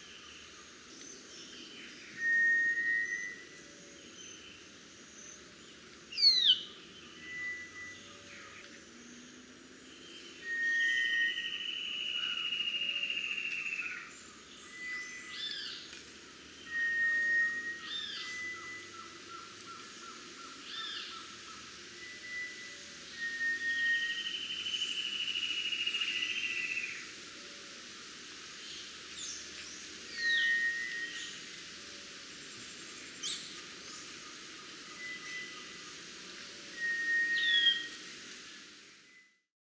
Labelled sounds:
Crimson-hooded Manakin (Pipra aureola)
- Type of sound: call